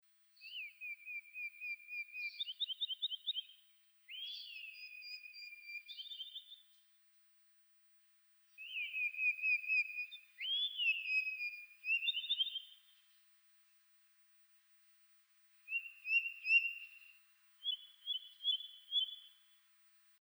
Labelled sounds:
Chinese Blackbird (Turdus mandarinus)
- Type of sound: song
- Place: Outer Ring Forest Belt, Minhang, Shanghai, China
- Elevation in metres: 10
- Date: 2019-05-12 05:45